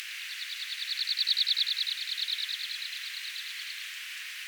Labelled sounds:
Arctic Warbler (Phylloscopus borealis)
- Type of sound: song
- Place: Baikal Ringing Station, Tankhoy, Irkutsk, Russian Federation
- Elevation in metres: 440
- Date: 2018-06-06 08:44